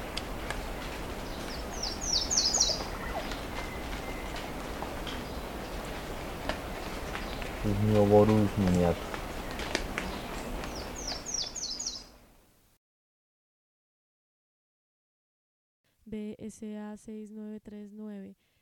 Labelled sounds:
Slate-throated Whitestart (Myioborus miniatus)